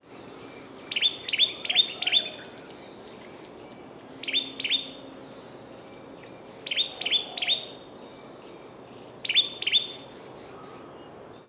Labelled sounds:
Common Tailorbird (Orthotomus sutorius)
- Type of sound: song
- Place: Bang Kachao, Samut Prakan, Thailand
- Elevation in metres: 0
- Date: 2016-02-24 10:34